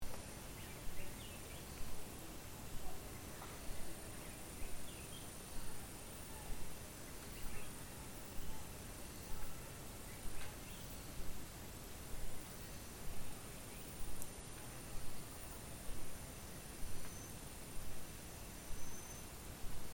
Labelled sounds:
Black-crested Bulbul (Rubigula flaviventris)
- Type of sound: song
- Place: Protection forest, eight point count on forest interior, Laos university demostration forest, Vientiane Prefecture, Laos
- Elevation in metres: 240
- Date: 2018-11-09 16:30